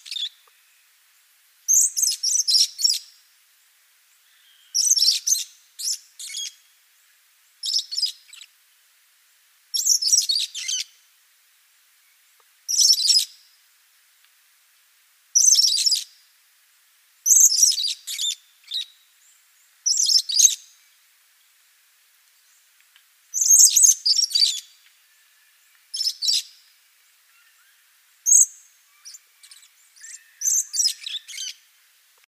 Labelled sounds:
Yellow-billed Lorikeet (Neopsittacus musschenbroekii)
- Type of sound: call